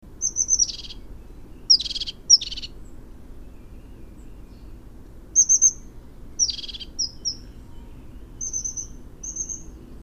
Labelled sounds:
European Crested Tit (Lophophanes cristatus)
- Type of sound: call, song
- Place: F65 - CAUTERETS, Soulom, France
- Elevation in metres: 850
- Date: 2010-06-21